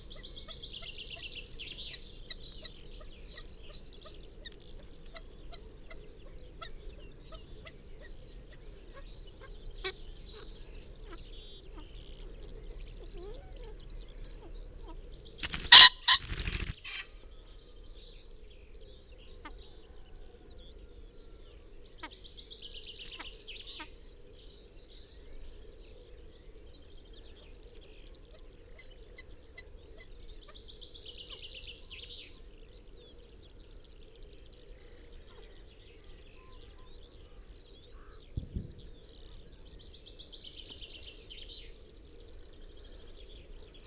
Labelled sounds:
Common Pheasant (Phasianus colchicus)
- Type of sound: call
- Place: Ryedale District (near Helperthorpe), North Yorkshire, England, United Kingdom
- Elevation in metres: 80
- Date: 2018-05-08 05:10